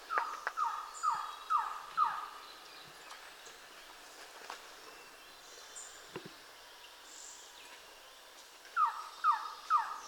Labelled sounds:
Mountain Trogon (Trogon mexicanus)
- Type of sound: song
- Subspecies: mexicanus
- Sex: male
- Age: adult
- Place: Concordia Municipality, Sinaloa, Mexico
- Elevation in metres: 2000
- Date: 2020-07-10 08:00